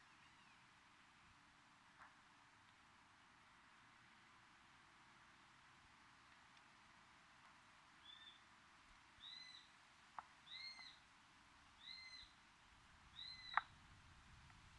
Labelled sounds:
Eurasian Sparrowhawk (Accipiter nisus)
- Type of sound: begging call